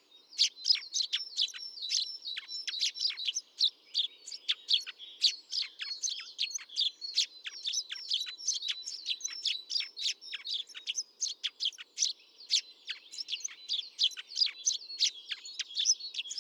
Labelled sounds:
Eurasian Tree Sparrow (Passer montanus)
- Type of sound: song